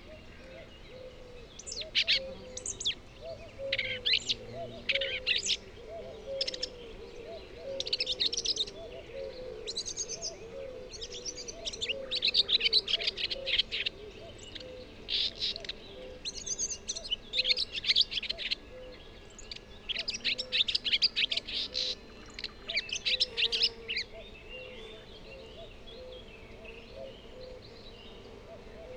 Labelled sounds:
Red-backed Shrike (Lanius collurio)
- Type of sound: song